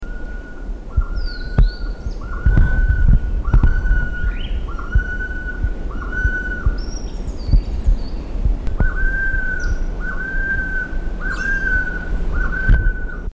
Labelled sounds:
Golden-headed Quetzal (Pharomachrus auriceps)
- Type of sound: song
- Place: Yanayacu, Cosanga, Ecuador
- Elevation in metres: 2100
- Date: 2005-02-26